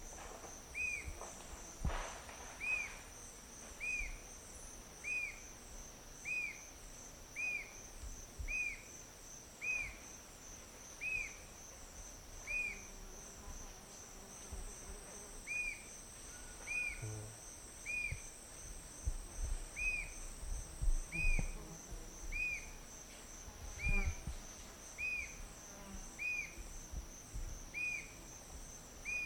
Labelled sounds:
Yellow-billed Jacamar (Galbula albirostris)